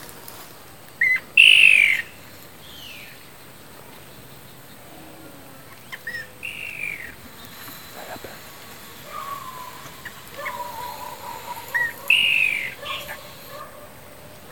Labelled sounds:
Riparian Antbird (Cercomacroides fuscicauda)
- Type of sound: song
- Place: Puerto Asís, Putumayo, Colombia
- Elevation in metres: 240
- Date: 2018-12-12 09:30
- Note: Bird calling naturally from a shrubby area close to a small house. At first, we didnt knew what species was so no playback was used. This report, along with others, is part a future range extension for the species. The location is Vereda Las Camelias